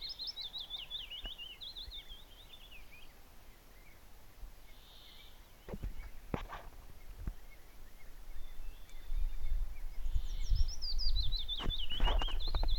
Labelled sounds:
Common Ringed Plover (Charadrius hiaticula)